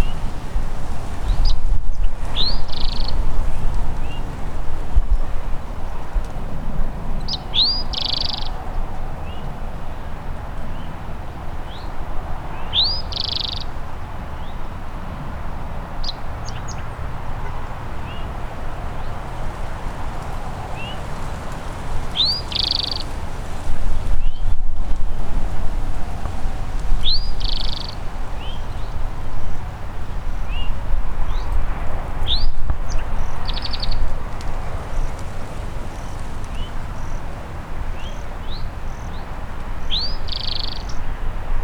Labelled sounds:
Eastern Towhee (Pipilo erythrophthalmus)